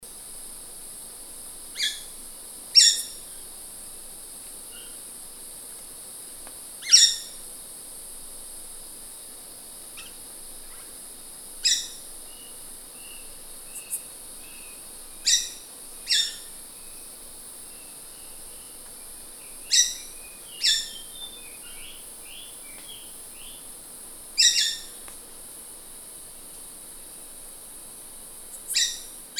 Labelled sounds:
Duchess Lorikeet (Charmosynoides margarethae)
- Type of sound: call
- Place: Chupukama Ridge Guadalcanal 1400m, Solomon Islands
- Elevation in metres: 1400
- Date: 2015-09-15 11:30